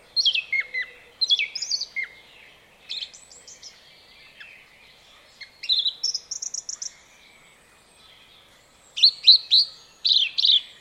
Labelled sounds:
Song Thrush (Turdus philomelos)
- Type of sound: song